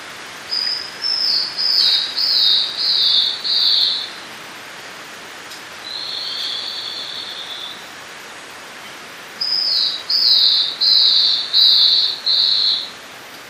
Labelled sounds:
Scaled Antbird (Drymophila squamata)
- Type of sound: song
- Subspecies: squamata
- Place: ESEC de Murici, Murici-AL, Alagoas, Brazil
- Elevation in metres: 600
- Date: 2022-01-11 13:45